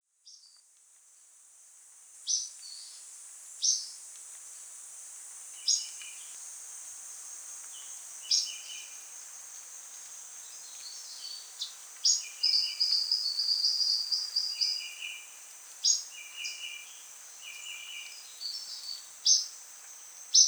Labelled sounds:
Acadian Flycatcher (Empidonax virescens)
- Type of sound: call
- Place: Plantación trail, PN Soberiana, Panama
- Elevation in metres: 110
- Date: 2023-12-19 08:28